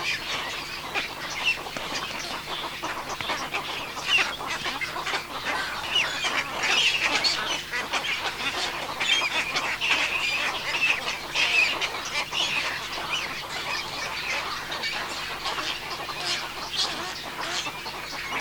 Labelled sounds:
Western Cattle Egret (Bubulcus ibis)
- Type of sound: call